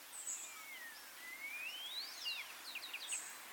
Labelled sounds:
Spotless Starling (Sturnus unicolor)
- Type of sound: call
- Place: Baix Camp (near Cambrils), Tarragona, Catalunya, Spain
- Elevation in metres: 0
- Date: 2020-11-15 09:30